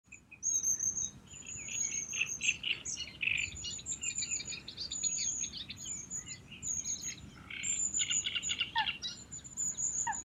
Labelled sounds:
Long-tailed Tit (Aegithalos caudatus)
- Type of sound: song
- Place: Tenero, Locarno, Ticino, Switzerland
- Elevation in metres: 200
- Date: 2017-05-30 10:00